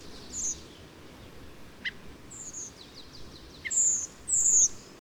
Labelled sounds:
Redwing (Turdus iliacus)
- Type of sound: call, flight call
- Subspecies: iliacus
- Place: Terpitz, Sachsen, Germany
- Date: 2017-03-20